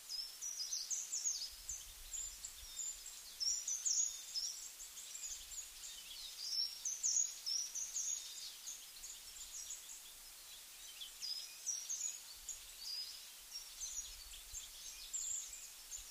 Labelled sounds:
Short-toed Treecreeper (Certhia brachydactyla)